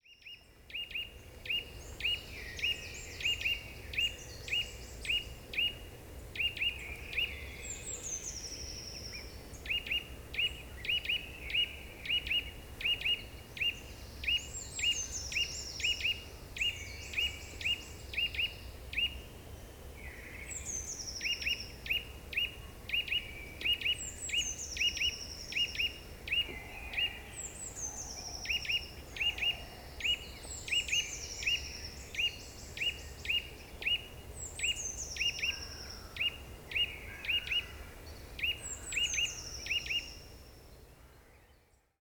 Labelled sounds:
Eurasian Nuthatch (Sitta europaea)
- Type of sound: call
- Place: Arrondissement de Poitiers (near Quinçay), Vienne, Nouvelle-Aquitaine, France
- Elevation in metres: 130
- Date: 2011-04-02 07:00